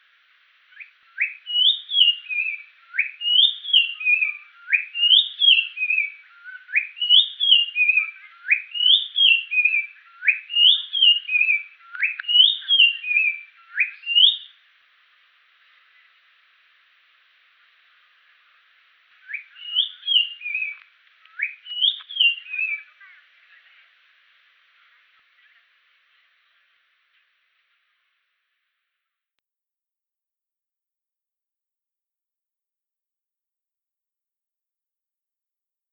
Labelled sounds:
Oriole Warbler (Hypergerus atriceps)
- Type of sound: song